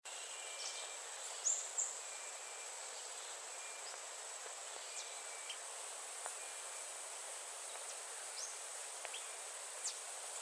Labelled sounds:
Russet Antshrike (Thamnistes anabatinus)
- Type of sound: call
- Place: 20km NNE Pedro Vicente Maldonado, Imbabura, Ecuador
- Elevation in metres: 560
- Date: 1997-07-11 17:15